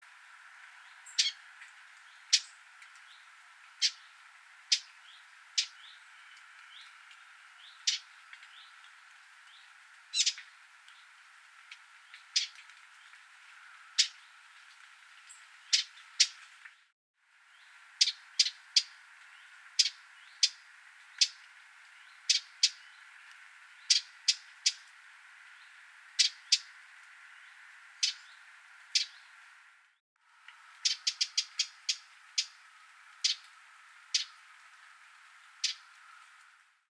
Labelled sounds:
Common Whitethroat (Curruca communis)
- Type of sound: call
- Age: juvenile
- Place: Mława (near Mlawa), Mława County, Masovian Voivodeship, Poland
- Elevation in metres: 140
- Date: 2013-08-09 08:00
- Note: Habitat: garden. Bird outside the nest, fed by their parents. Recording filtered